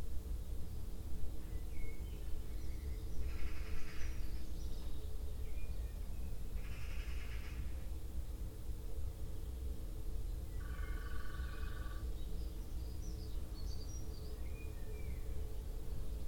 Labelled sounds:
Lesser Spotted Woodpecker (Dryobates minor)
- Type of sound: drumming